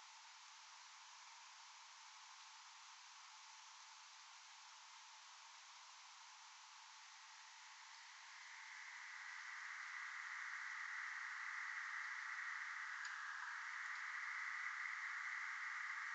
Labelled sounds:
European Nightjar (Caprimulgus europaeus)
- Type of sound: song